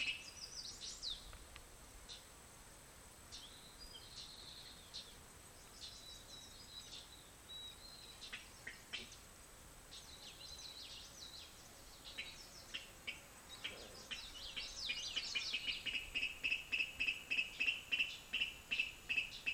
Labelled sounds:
Virginia Rail (Rallus limicola)
- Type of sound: call